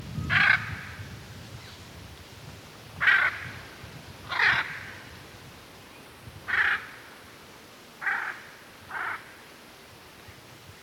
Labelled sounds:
Hyacinth Macaw (Anodorhynchus hyacinthinus)
- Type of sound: ID certainty 100%. (Archiv. tape 379 side A track 7 seq. B)